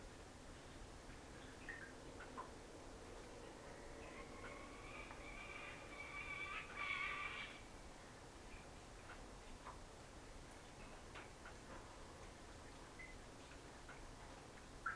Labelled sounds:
Peregrine Falcon (Falco peregrinus)
- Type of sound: nocturnal flight call
- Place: Minnertsga, Waadhoeke, Friesland, Netherlands
- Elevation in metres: 0
- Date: 2021-11-28 06:00